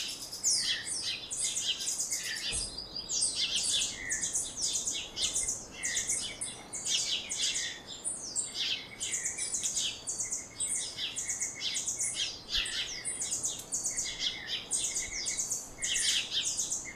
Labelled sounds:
Glittering-throated Emerald (Chionomesa fimbriata)
- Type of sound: song